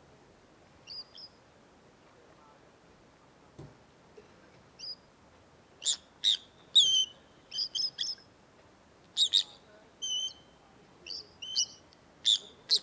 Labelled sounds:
Sandwich Tern (Thalasseus sandvicensis)